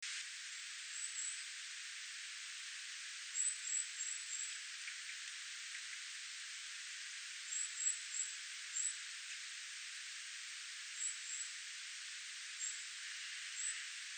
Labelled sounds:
Goldcrest (Regulus regulus)
- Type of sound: call
- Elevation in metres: 500
- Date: 2016-10-25 12:30
- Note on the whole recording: in mixed forest - sound was trapped -- very likely "frightening call"